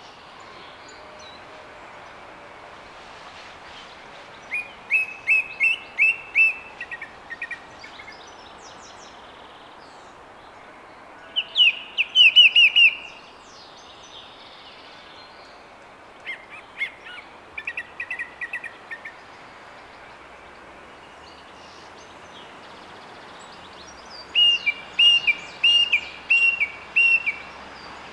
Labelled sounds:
Song Thrush (Turdus philomelos)
- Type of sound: song